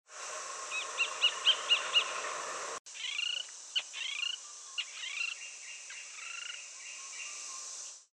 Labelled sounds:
Collared Kingfisher (Todiramphus chloris)